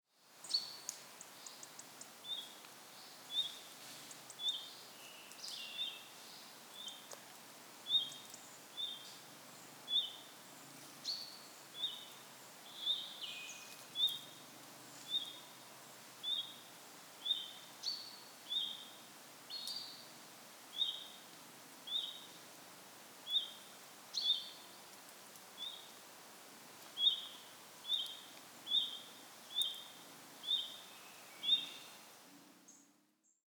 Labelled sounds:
Common Chaffinch (Fringilla coelebs)
- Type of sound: call
- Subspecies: transcaspia
- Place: Makarud, Mazandaran Province, Iran
- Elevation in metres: 1300
- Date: 2022-04-20 12:45